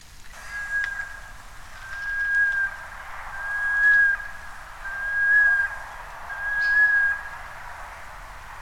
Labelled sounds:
Grey Hawk (Buteo plagiatus)
- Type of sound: call
- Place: Tehuantepec, Oaxaca, Mexico
- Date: 2001-03-16 08:00
- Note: ID certainty 100%. (Archiv. tape 123 side A track 41 seq. A)